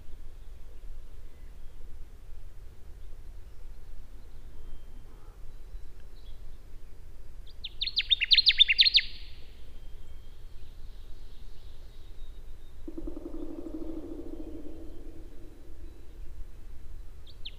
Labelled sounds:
Connecticut Warbler (Oporornis agilis)
- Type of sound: song